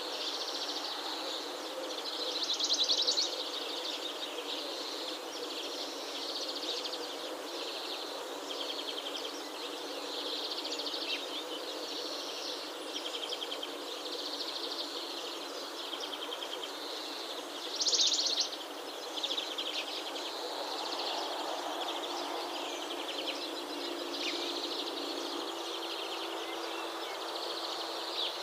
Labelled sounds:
Western Bonelli's Warbler (Phylloscopus bonelli)
- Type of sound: song